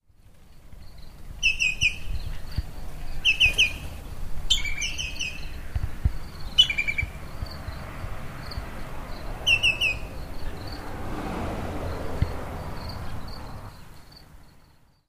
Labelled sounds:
Common Greenshank (Tringa nebularia)
- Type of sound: alarm call
- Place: Hilf - water treatment plant, Oman
- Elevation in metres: 10
- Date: 2014-10-06 07:00